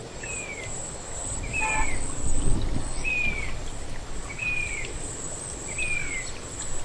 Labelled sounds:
Grey-bellied Cuckoo (Cacomantis passerinus)
- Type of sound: song
- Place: Pune, Maharashtra, India
- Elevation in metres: 650
- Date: 2018-08-17 10:40